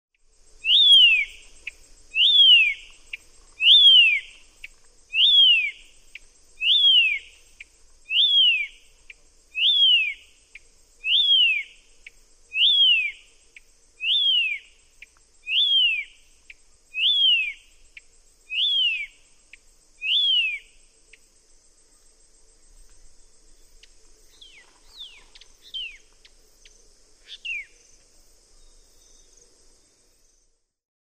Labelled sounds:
Blue Cuckooshrike (Cyanograucalus azureus)
- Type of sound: call
- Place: Bobiri Butterfly Reserve, Ghana
- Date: 2022-03-12 16:30